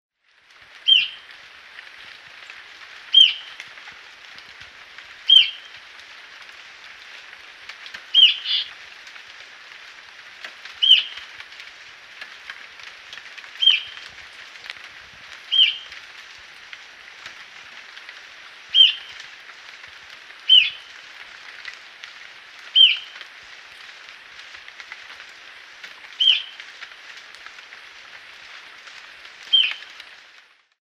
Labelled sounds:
White-browed Antbird (Myrmoborus leucophrys)
- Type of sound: call
- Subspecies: erythrophrys
- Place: Rio Negro/Rio Frio area, Tachira, Venezuela
- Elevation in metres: 400
- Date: 1996-12-26 07:00
- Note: ID certainty 100%. (Archiv. tape 50 side B track 33 seq. A)